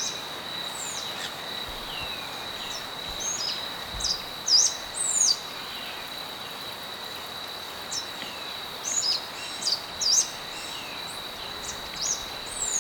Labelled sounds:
White-naped Brushfinch (Atlapetes albinucha)
- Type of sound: dawn song